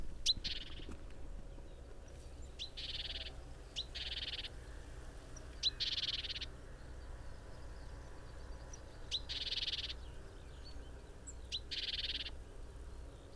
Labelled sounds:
Great Tit (Parus major)
- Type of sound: call
- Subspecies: newtoni
- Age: adult
- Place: Ryedale District (near Helperthorpe), North Yorkshire, England, United Kingdom
- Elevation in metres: 80
- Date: 2021-03-04 08:27